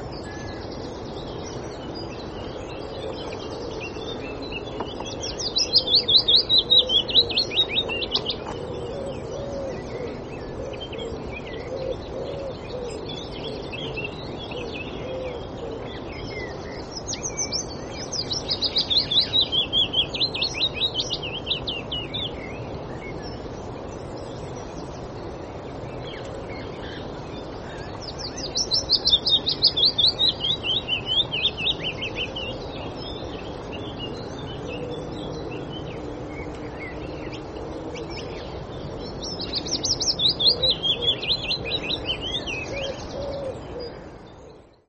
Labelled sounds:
Willow Warbler (Phylloscopus trochilus)